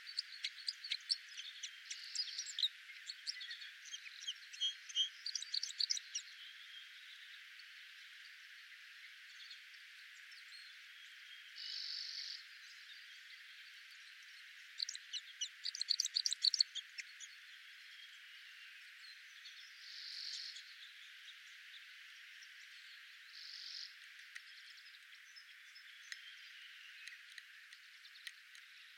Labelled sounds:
Parrot Crossbill (Loxia pytyopsittacus)
- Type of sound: song